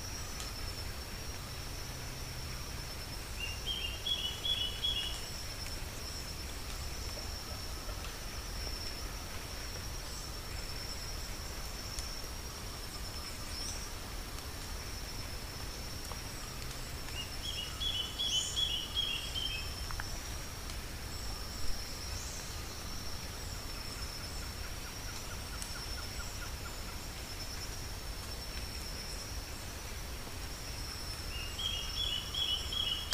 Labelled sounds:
Willis's Antbird (Cercomacroides laeta)
- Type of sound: song